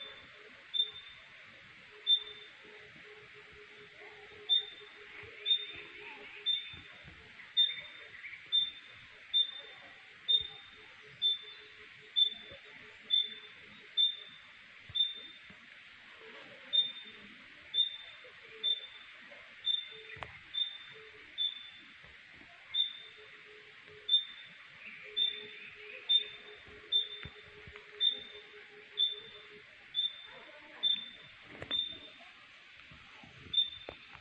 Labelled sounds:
Olive Sunbird (Cyanomitra olivacea)
- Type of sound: call